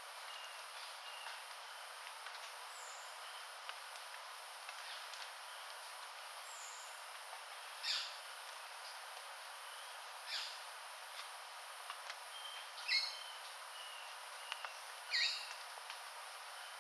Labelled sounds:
Brush Cuckoo (Cacomantis variolosus)
- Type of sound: song